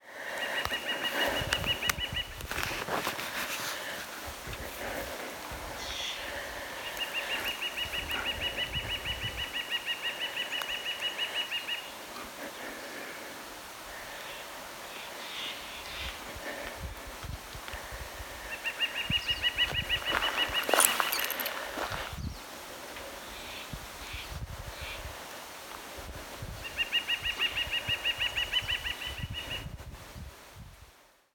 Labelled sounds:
White-breasted Nuthatch (Sitta carolinensis)
- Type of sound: song
- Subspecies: aculeata
- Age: adult
- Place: Allenspark, Boulder County, Colorado, United States
- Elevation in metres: 2600
- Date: 2021-05-17 11:07
- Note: Bird foraging on a Ponderosa Pine trunk